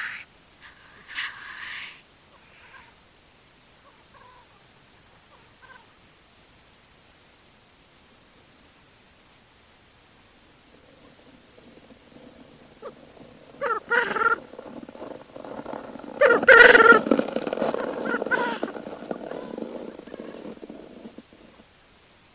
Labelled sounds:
Black Grouse (Lyrurus tetrix)